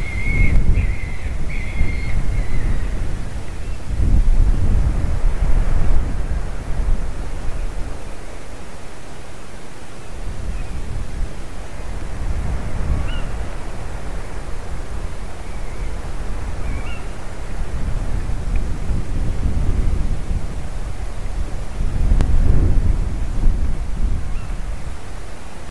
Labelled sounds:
Tawny Owl (Strix aluco)